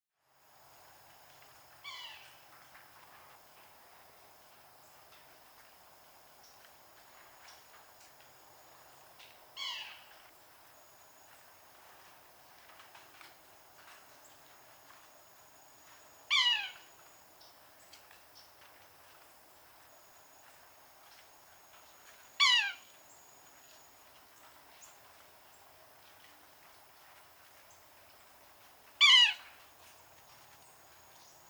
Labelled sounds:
Yellow-bellied Sapsucker (Sphyrapicus varius)
- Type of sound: call
- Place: Seminole Ranch by Orlando Wetlands, Christmas, Florida, United States
- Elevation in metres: 10
- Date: 2014-02-03 10:08